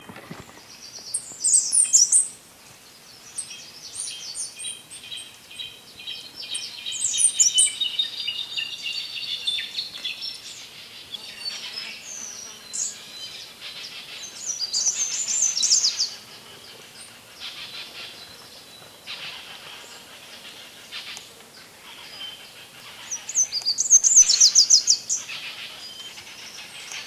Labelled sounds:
Red Warbler (Cardellina rubra)
- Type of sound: call, song
- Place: Cerro San Felipe (La Cumbre), Oaxaca, Mexico
- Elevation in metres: 2600
- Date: 2001-03-11 08:00
- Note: ID certainty 100%. (Archiv. tape 121 side A track 29 seq. A)